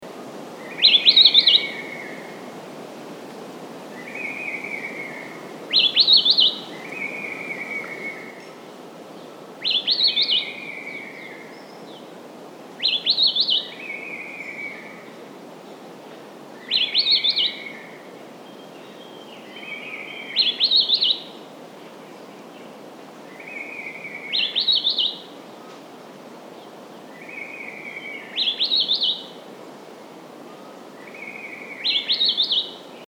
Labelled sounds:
Mishmi Wren-Babbler (Spelaeornis badeigularis)
- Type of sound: song
- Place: Mishmi Hills, nr Tawarigaon (1), Arunachal Pradesh, India
- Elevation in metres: 850
- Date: 2013-04-05 16:05